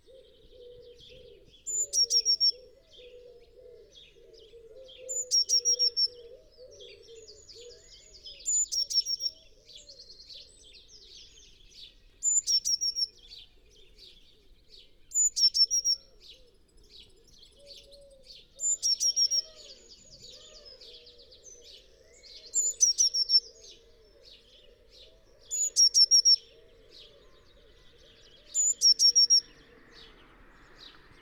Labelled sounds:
Eurasian Blue Tit (Cyanistes caeruleus)
- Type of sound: call